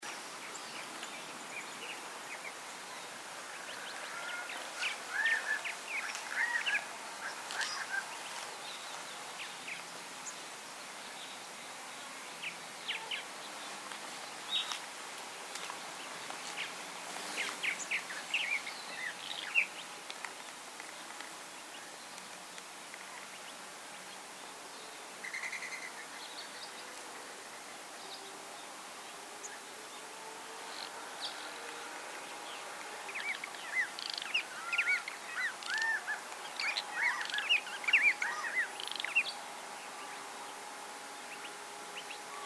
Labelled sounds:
Purple Martin (Progne subis)
- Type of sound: song
- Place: Tucson, Pima County, Arizona, United States
- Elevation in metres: 900
- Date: 2014-08-25 06:00
- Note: Natural flight song from an bird flying over suburban neighborhood at dawn